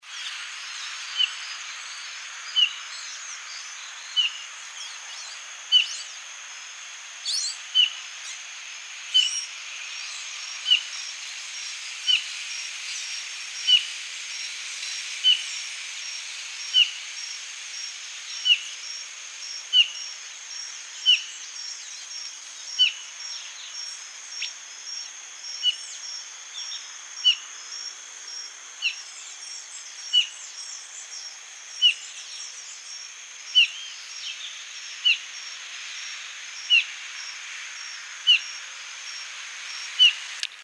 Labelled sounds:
Rufous-browed Peppershrike (Cyclarhis gujanensis)
- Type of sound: call
- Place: Manaus airport, Brazil
- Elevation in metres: 90
- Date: 1999-09-09 06:00
- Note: in scrub beside access road - filtered to remove traffic noise